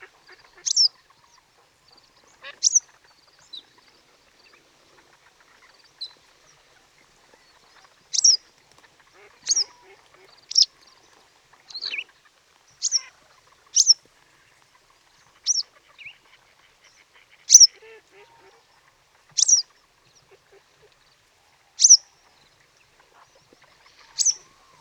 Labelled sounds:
Western Yellow Wagtail (Motacilla flava)
- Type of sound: flight call
- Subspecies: leucocephala
- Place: Zereg, Khovd, Mongolia
- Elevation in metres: 1100
- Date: 2022-09-04 08:30